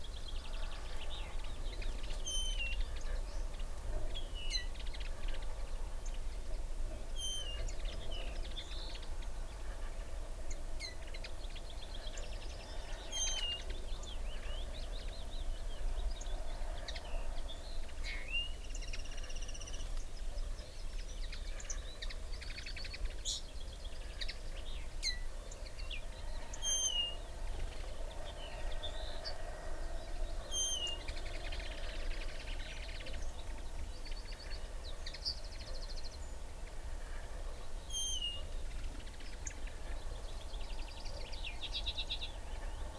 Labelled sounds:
Common Linnet (Linaria cannabina)
- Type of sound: song
- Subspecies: cannabina
- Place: Ryedale District (near Weaverthorpe), North Yorkshire, England, United Kingdom
- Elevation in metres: 90
- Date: 2020-05-28 05:13